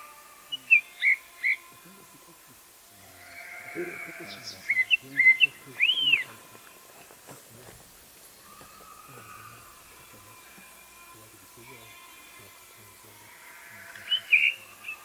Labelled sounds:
Kessler's Thrush (Turdus kessleri)
- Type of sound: song